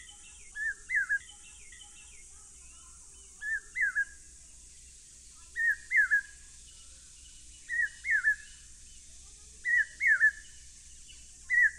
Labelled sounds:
Common Hawk-Cuckoo (Hierococcyx varius)
- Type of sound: call
- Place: Bondla Wildlife Sanctuary, North Goa, Goa, India
- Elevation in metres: 320
- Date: 2009-04-20 07:35